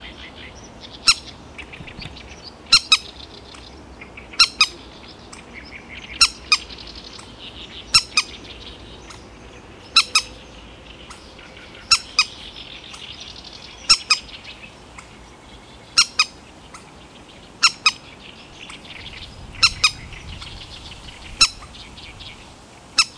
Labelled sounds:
Common Moorhen (Gallinula chloropus)
- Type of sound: alarm call, call
- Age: adult
- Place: 北京园博园功能湿地, Beijing, China
- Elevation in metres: 60
- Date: 2022-06-12 10:30